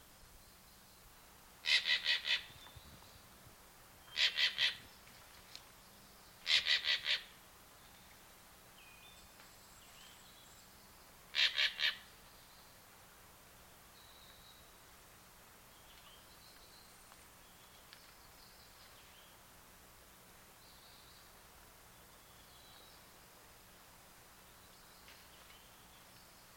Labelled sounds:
Inca Jay (Cyanocorax yncas)
- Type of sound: call
- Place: Parque Regional Barbas-Bremen, Filandia, Quindio. Sector Bremen-Buenos Aires, Colombia
- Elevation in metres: 1900
- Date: 2009-04-07 12:30